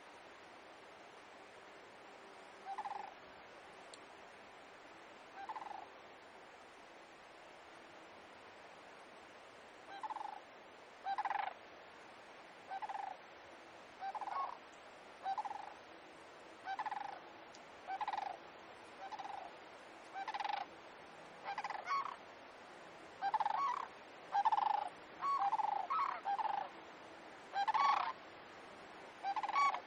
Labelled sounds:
Sandhill Crane (Antigone canadensis)
- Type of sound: call